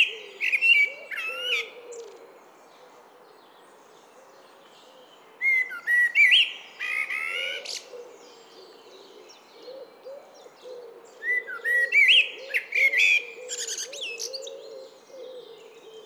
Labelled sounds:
Common Blackbird (Turdus merula)
- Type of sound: song